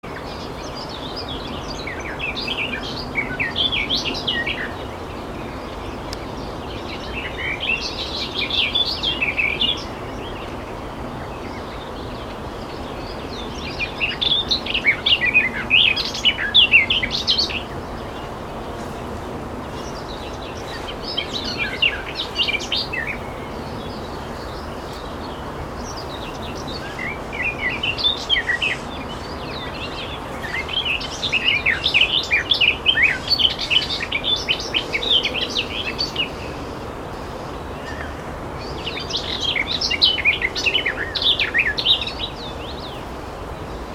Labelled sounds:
Garden Warbler (Sylvia borin)
- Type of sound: song
- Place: Cheboksary, gorod Cheboksary, Chuvashskaya Respublika, Russian Federation
- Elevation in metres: 70
- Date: 2015-06-04 11:30